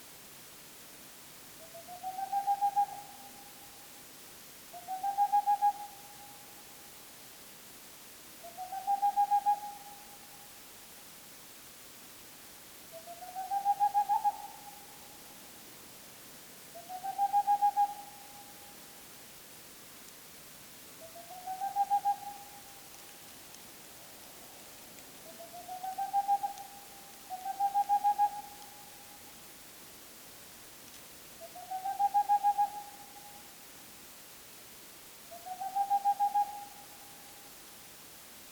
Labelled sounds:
Boreal Owl (Aegolius funereus)
- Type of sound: song